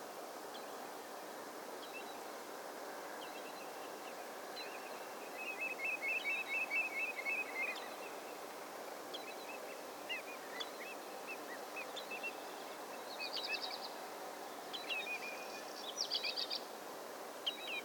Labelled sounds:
Common Redshank (Tringa totanus)
- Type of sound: nocturnal flight call